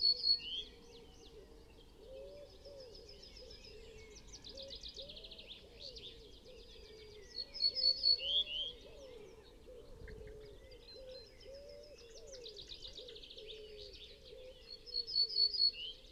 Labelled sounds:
Ortolan Bunting (Emberiza hortulana)
- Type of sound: song